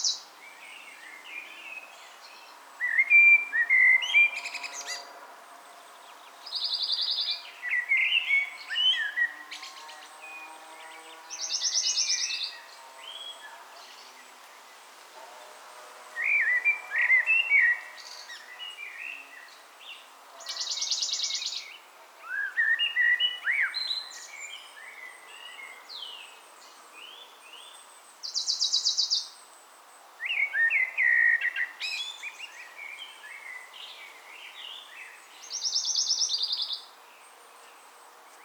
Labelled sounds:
Common Blackbird (Turdus merula)
- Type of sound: song